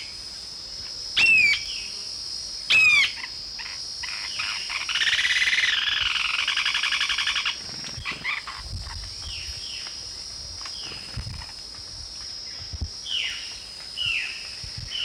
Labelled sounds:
Purus Jacamar (Galbalcyrhynchus purusianus)